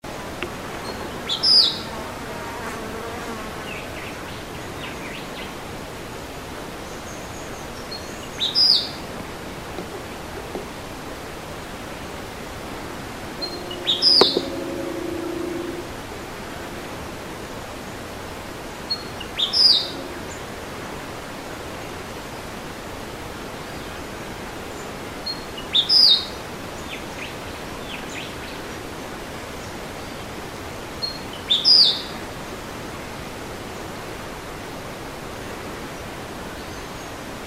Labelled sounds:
Eastern Bristlebird (Dasyornis brachypterus)
- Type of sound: song
- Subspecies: monoides
- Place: Barren Grounds, The Council of the Municipality of Kiama, New South Wales, Australia
- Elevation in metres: 650
- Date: 2015-01-31 07:30
- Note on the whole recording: A foraging bird on the track, calling extensively, one side of the track consisted of thick bushes/undergrowth, the other side of grass and then extensive heath